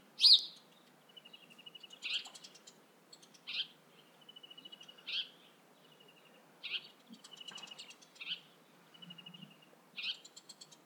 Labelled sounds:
House Sparrow (Passer domesticus)
- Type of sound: call
- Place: Bobingen / Schwettinger -in Bayern, Germany
- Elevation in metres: 516
- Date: 2022-03-23